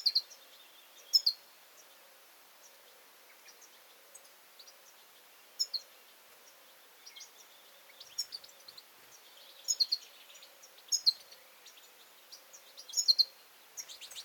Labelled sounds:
European Goldfinch (Carduelis carduelis)